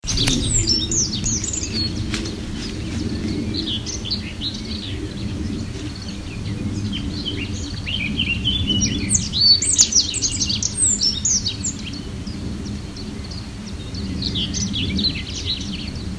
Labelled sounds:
Rock Bunting (Emberiza cia)
- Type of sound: song
- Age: adult
- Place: Razëm, Malësi e Madhe, Qarku i Shkodrës, Albania
- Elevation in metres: 1100
- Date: 2023-06-08 06:00
- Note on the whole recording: Audio normalized. Bird was singing within a european beech thicket